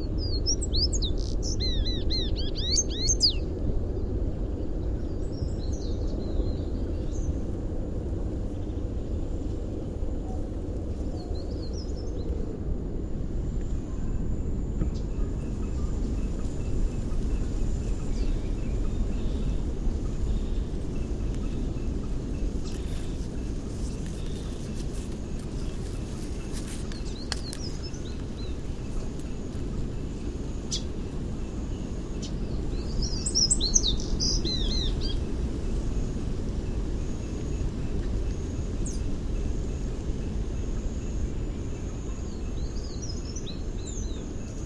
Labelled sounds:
Ruddy-breasted Seedeater (Sporophila minuta)
- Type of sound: song